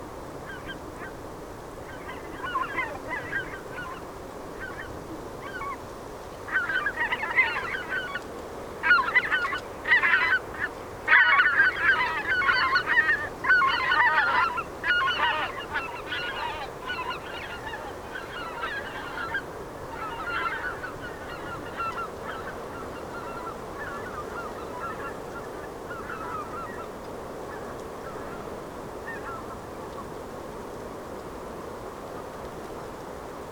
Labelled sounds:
Greater White-fronted Goose (Anser albifrons)
- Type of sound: flight call, nocturnal flight call
- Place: Tjele, Viborg Municipality, Central Denmark Region, Denmark
- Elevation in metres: 10
- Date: 2022-03-01 02:30